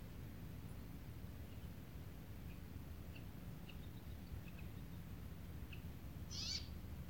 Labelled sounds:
Brambling (Fringilla montifringilla)
- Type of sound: flight call
- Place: Telpost Brobbelbies Zuid (Najaar) (near Uden), Uden, Noord-Brabant, Netherlands
- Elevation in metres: 20
- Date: 2021-10-17 08:00
- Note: Enigszins ruis onderdrukt en versterkt